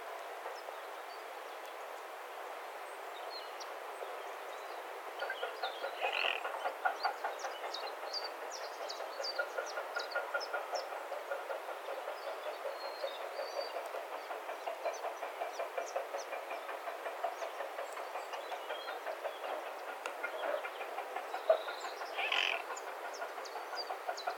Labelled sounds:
Mute Swan (Cygnus olor)
- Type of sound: call